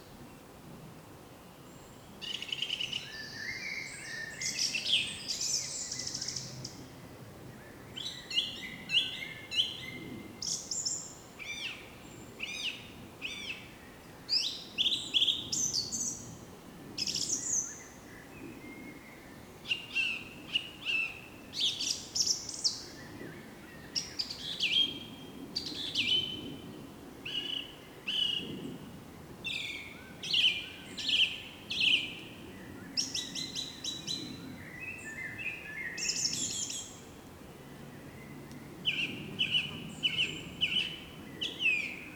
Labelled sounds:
Song Thrush (Turdus philomelos)
- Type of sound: song